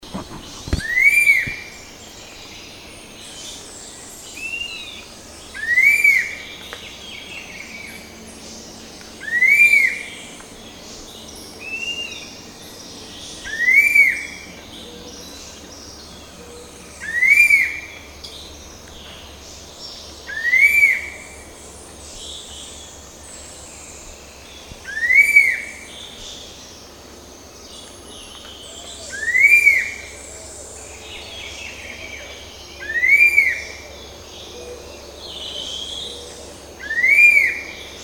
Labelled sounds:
Ochraceous Attila (Attila torridus)
- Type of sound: call
- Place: Rio Palenque, Patricia Pilar, Pichincha, Ecuador
- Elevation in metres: 167
- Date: 2009-07-06 06:40